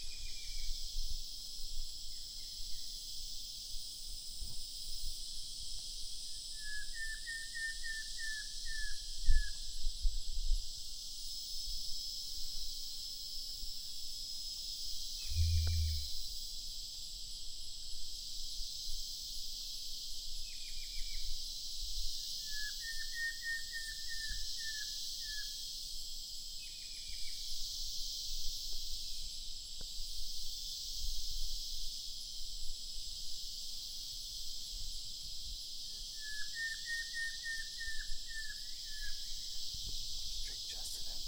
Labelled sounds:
Streak-chested Antpitta (Hylopezus perspicillatus)
- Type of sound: song